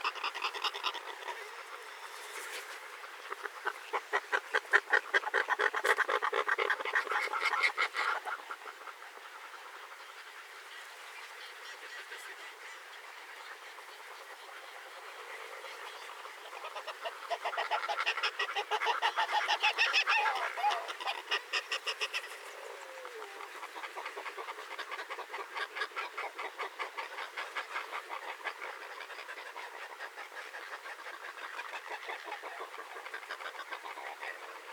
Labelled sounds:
Antarctic Petrel (Thalassoica antarctica)